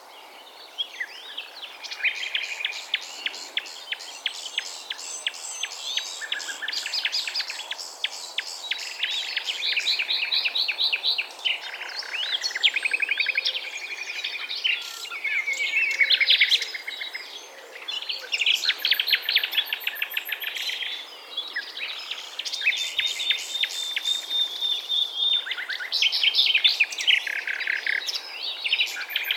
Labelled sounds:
Common Nightingale (Luscinia megarhynchos)
- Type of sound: song